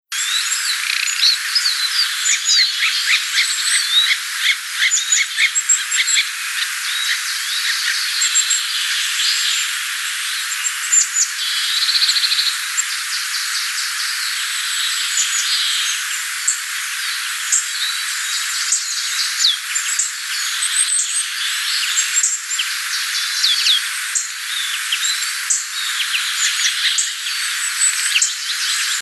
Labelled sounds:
Great Spotted Woodpecker (Dendrocopos major)
- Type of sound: call
- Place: Augsburg, Siebentischwald, Siebenbrunner Quellflur (north), Germany
- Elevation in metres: 500
- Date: 2012-03-01
- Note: " aggression call" -- at a little open area in mixed forest -- -- my recorder was placed infront of some bushes ...likely: 'sound was trapped'